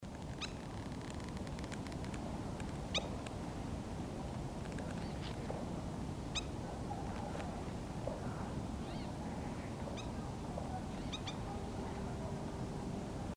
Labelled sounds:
Crested Kingfisher (Megaceryle lugubris)
- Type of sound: call, flight call
- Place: Beijing, Beijing, China
- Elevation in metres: 40
- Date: 2024-01-28 10:12